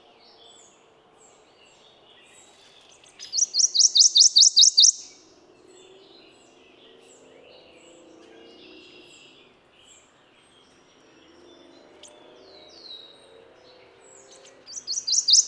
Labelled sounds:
Prothonotary Warbler (Protonotaria citrea)